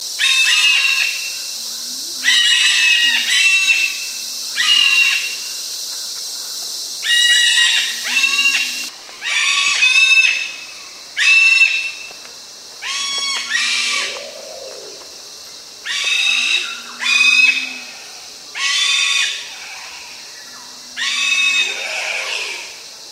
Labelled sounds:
Blue-eyed Cockatoo (Cacatua ophthalmica)
- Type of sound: call
- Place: Near Kimbe Bay, New Britain, Bismarck Archipelago, Papua New Guinea
- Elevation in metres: 80
- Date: 2008-09-01 08:40